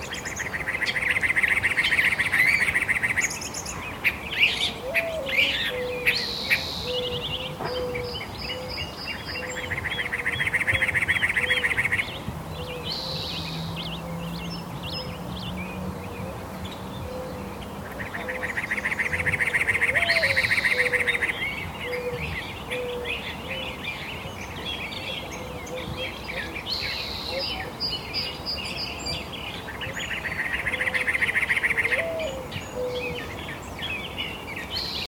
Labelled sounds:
Cactus Wren (Campylorhynchus brunneicapillus)
- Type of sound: song